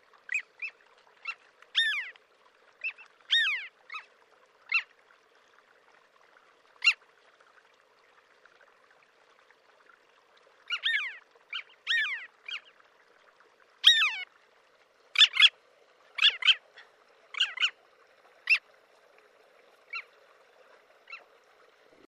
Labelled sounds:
Long-tailed Jaeger (Stercorarius longicaudus)
- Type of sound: allarmcall